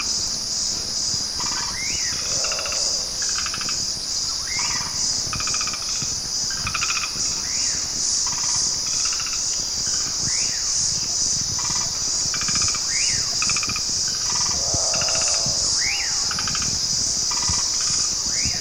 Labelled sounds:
Great Potoo (Nyctibius grandis)
- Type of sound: song
- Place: Rio Sarare/Rio Burguita, Apure 0 -, Venezuela
- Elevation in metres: 100
- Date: 1996-12-30 0:00